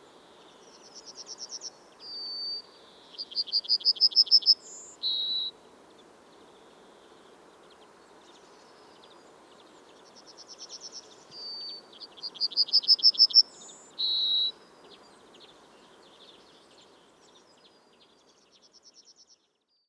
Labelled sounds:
Yellowhammer (Emberiza citrinella)
- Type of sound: song